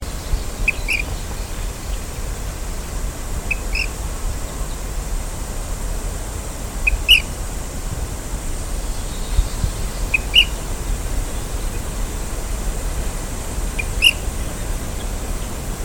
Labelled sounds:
Ash-throated Flycatcher (Myiarchus cinerascens)
- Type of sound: call
- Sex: male
- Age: adult
- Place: Kickapo Caverns State Park, Texas, United States
- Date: 1990-06-10 10:00